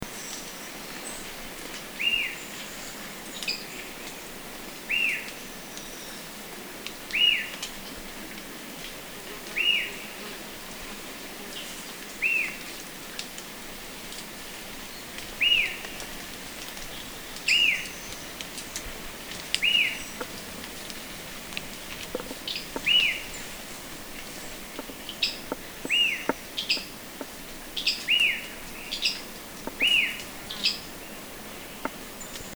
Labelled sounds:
Chilean Elaenia (Elaenia chilensis)
- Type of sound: canto
- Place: Parque das Trilhas, Guaramiranga-CE, Ceará, Brazil
- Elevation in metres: 880
- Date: 2016-05-27 10:00
- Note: habitat:Mata Úmida; recorder:Sony PCM-M10; microphone:Sennheiser ME-066; volume setting:7.; weather:Nublado